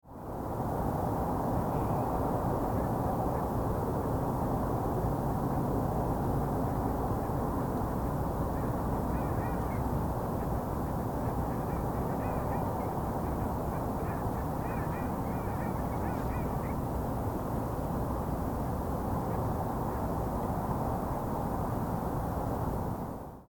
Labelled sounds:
Long-tailed Duck (Clangula hyemalis)
- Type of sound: flight call, nocturnal flight call
- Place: Helsinki, Helsinki, Uusimaa, Finland
- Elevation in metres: 40
- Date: 2019-05-19 01:19